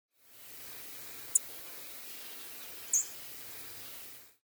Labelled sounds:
Chipping Sparrow (Spizella passerina)
- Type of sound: flight call
- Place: Pine Flatwoods Trail, Merritt Island NWR, Brevard County, Florida, United States
- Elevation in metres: 0
- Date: 2014-02-26 09:17
- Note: first call at takeoff